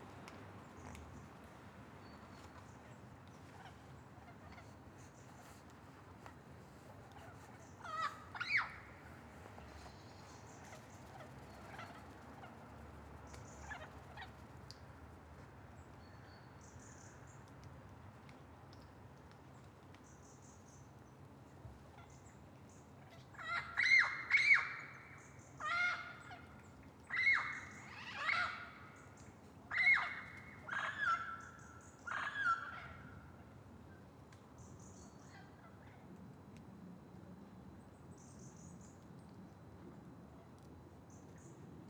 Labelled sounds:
Yellow-headed Amazon (Amazona oratrix)